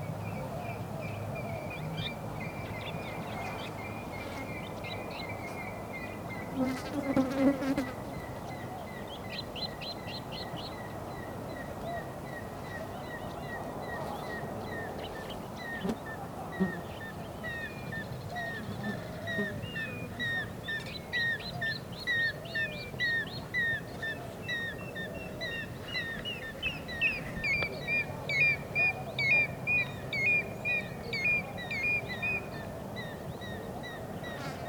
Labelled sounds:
Scissor-tailed Kite (Chelictinia riocourii)